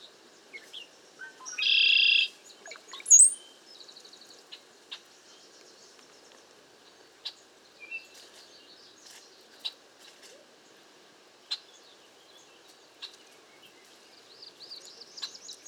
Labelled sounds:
Brown-headed Cowbird (Molothrus ater)